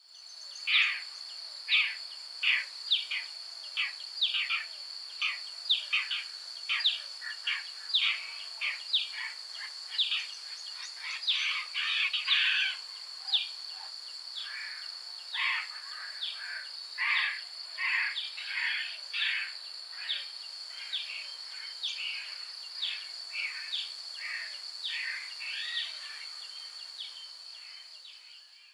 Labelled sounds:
Indochinese Roller (Coracias affinis)
- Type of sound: call
- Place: Vang Nam Phueng, Vientiane Prefecture, Laos
- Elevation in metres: 220
- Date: 2020-06-06 07:00